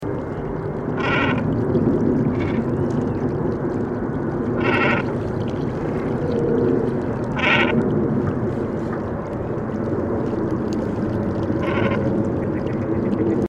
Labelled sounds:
Great Cormorant (Phalacrocorax carbo)
- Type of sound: displaying
- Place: London Borough of Waltham Forest (near London), Greater London, England, United Kingdom
- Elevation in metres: 10
- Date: 2019-01-04 13:30